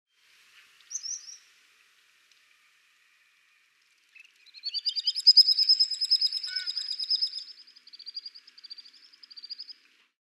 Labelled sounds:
Common Sandpiper (Actitis hypoleucos)
- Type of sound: call, song
- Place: De Blikken, Zeeland, Netherlands
- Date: 2011-08-02